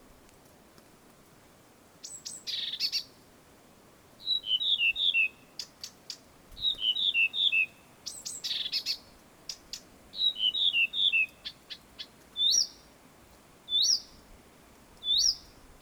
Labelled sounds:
Blyth's Reed Warbler (Acrocephalus dumetorum)
- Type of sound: song